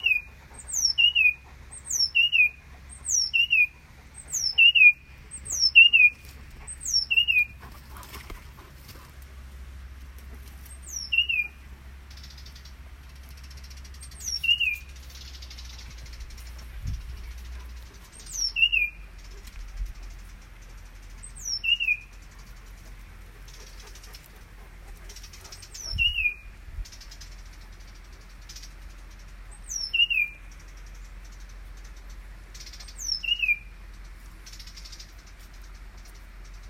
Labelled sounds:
White-breasted Wood Wren (Henicorhina leucosticta)
- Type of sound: call
- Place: Bioparque Mariposario Bonita Farm, Dosquebradas, Risaralda, Colombia
- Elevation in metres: 1400
- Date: 2019-06-06 09:30